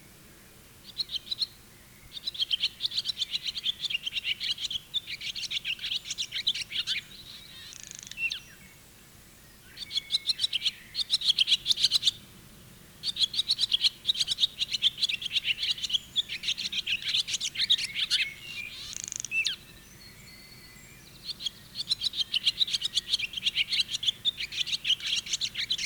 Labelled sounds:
Barn Swallow (Hirundo rustica)
- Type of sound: song
- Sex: male
- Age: adult
- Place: Faaborg, Faaborg-Midtfyn Municipality, Region of Southern Denmark, Denmark
- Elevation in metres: 0
- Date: 2001-06-14 04:30